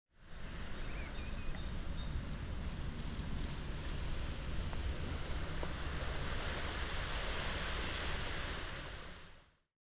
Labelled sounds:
White-throated Dipper (Cinclus cinclus)
- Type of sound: call, flight call
- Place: Dourbes, Namur, Région Wallonne, Belgium
- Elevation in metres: 150
- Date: 2022-01-24 10:00
- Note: Call in flight and wing noise